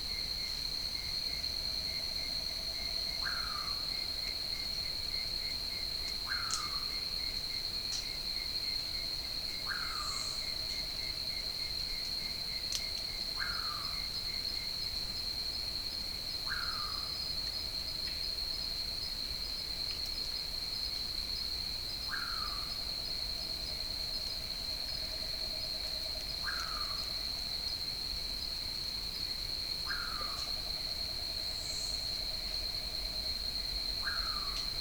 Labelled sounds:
Ocellated Poorwill (Nyctiphrynus ocellatus)
- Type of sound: song